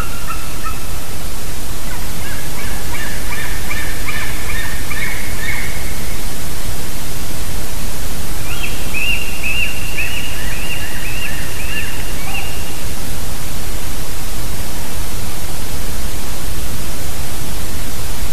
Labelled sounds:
White-tailed Eagle (Haliaeetus albicilla)